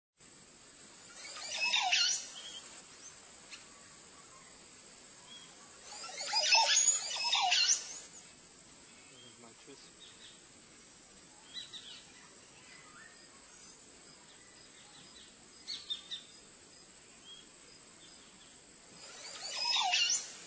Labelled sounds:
Montezuma Oropendola (Psarocolius montezuma)
- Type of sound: begging call, song
- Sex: female, male
- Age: juvenile
- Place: Cahuita, Limón Province, Costa Rica
- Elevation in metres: 10
- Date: 1987-06-13 09:00
- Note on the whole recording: Between 12 and 14 June I took data on a Montezuma oropendola colony. The colony was built in 3 trees and was attended by 2 dominant males and 10-12 females. This recording has male songs plus calls of one female bringing food to a nest